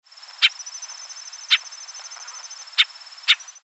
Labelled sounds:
Saffron-cowled Blackbird (Xanthopsar flavus)
- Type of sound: call
- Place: Entre Rios, Argentina
- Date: 2001-12-01